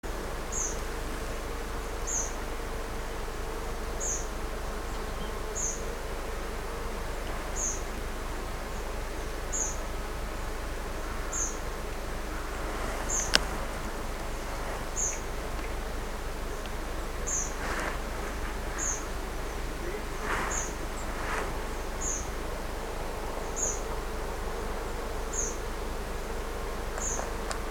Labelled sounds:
Olive-backed Pipit (Anthus hodgsoni)
- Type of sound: begging call
- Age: juvenile
- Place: Khonuu, Momskiy Natsional'nyy Ulus, Respublika Sakha (Yakutiya), Russian Federation
- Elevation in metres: 200
- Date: 2021-07-23 11:00